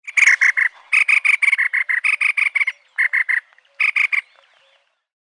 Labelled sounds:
Black-throated Barbet (Tricholaema melanocephala)